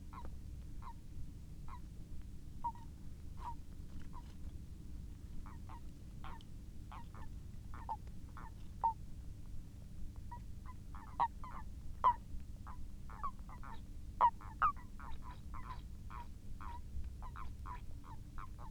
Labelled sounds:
Common Toad (Bufo bufo)
- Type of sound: advertisement call